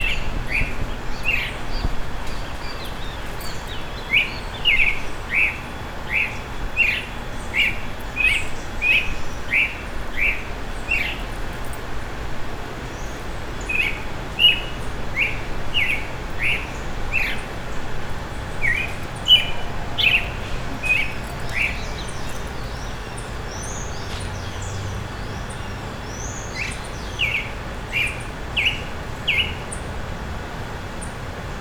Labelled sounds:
Creamy-bellied Thrush (Turdus amaurochalinus)
- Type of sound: song
- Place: Universidade Federal de Juiz de Fora, MG, Brazil
- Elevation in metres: 900
- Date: 2014-09-18 08:15